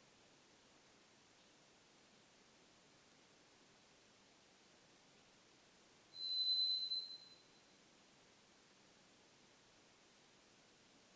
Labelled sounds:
Varied Thrush (Ixoreus naevius)
- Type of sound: song